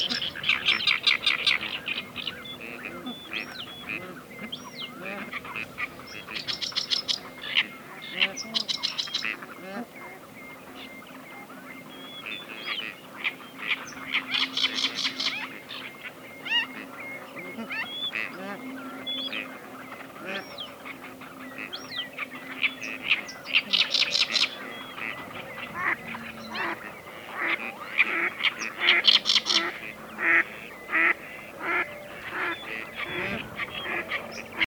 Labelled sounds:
Oriental Reed Warbler (Acrocephalus orientalis)
- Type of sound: song